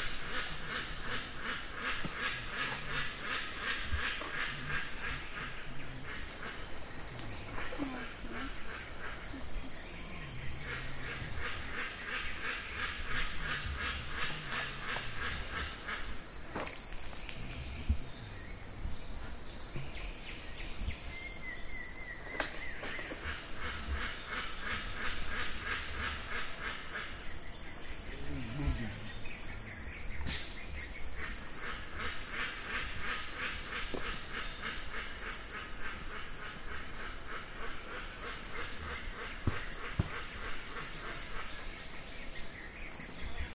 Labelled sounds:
White-thighed Hornbill (Bycanistes albotibialis)
- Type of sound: song